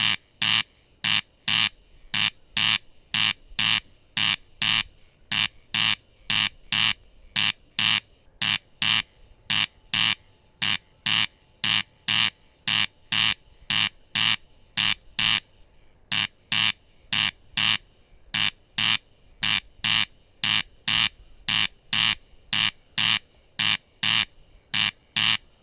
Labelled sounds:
Corn Crake (Crex crex)
- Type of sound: song